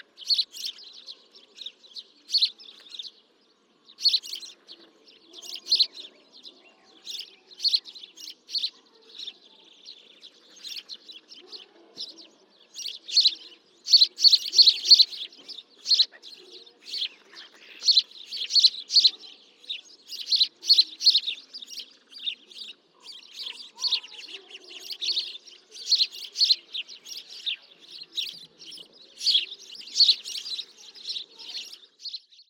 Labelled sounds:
House Sparrow (Passer domesticus)